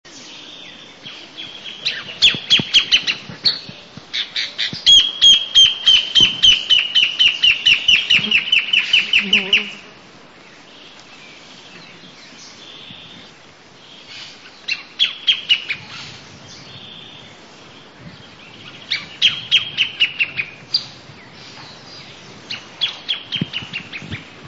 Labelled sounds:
Greater Thornbird (Phacellodomus ruber)
- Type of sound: call, song
- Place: Estancia S. Juan Poriahu, Corrientes, Argentina
- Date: 1992-11-10